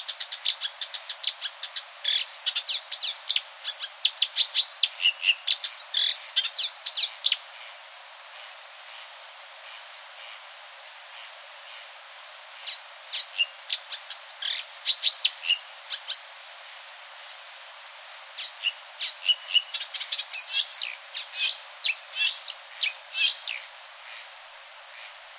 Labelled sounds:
Marsh Warbler (Acrocephalus palustris)